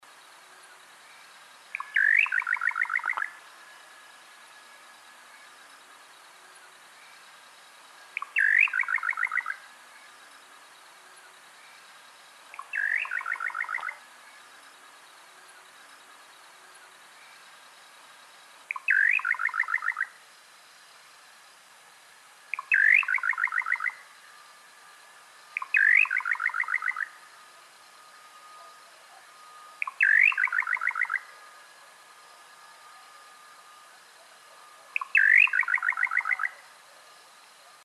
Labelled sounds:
Little Nightjar (Setopagis parvula)
- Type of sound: song
- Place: Guacuri, Itupeva, São Paulo, Brazil
- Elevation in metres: 800
- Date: 2017-10-24 18:30
- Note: DCB 739-2